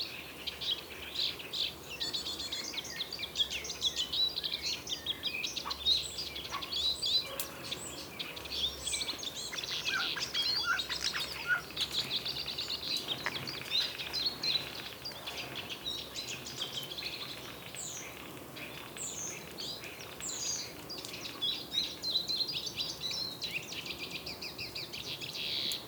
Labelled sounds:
Common Starling (Sturnus vulgaris)